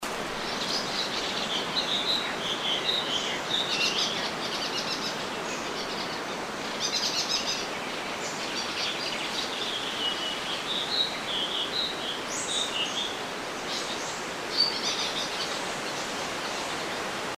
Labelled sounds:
Black-tailed Monarch (Symposiachrus verticalis)
- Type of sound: call
- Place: Pokili Reserve, New Britain, Bismarck Archipelago, Papua New Guinea
- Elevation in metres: 20
- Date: 2009-08-20 08:30